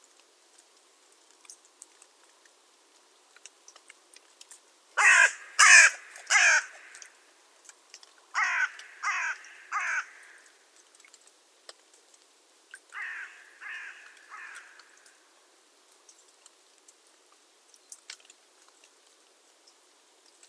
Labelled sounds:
Hooded Crow (Corvus cornix)
- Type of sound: call